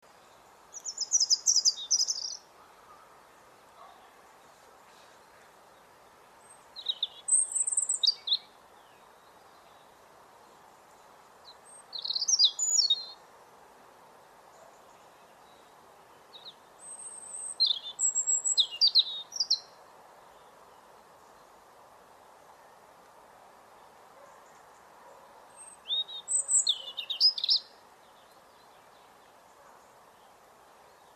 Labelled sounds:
European Robin (Erithacus rubecula)
- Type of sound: call, song
- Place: Sete Fontes, São Victor (near Braga) Braga, Portugal
- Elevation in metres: 220
- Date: 2020-02-03 11:21